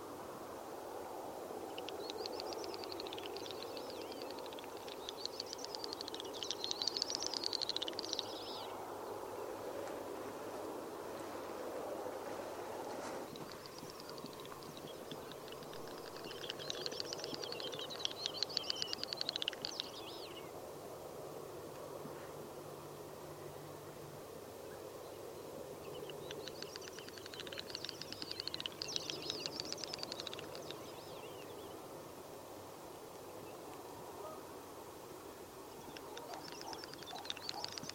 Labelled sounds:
Great Snipe (Gallinago media)
- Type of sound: song